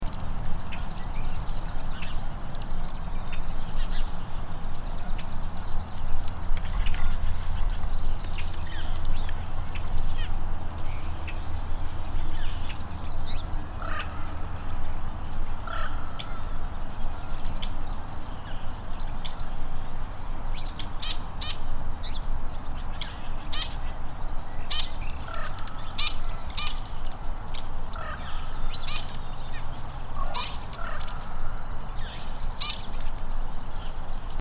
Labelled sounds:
Dark-eyed Junco (Junco hyemalis)
- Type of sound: call
- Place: Martindale Flats, Central Saanich, Vancouver Island, BC, Canada
- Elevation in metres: 30
- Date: 2013-03-02 08:17